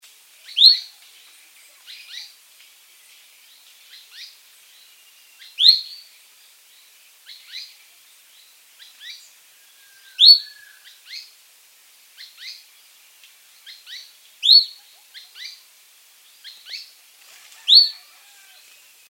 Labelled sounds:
Sierran Elaenia (Elaenia pallatangae)
- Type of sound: call
- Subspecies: pallatangae
- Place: Reserva Geobotánico Pululahua, Pichincha, Ecuador
- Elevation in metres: 1850
- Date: 2003-04-18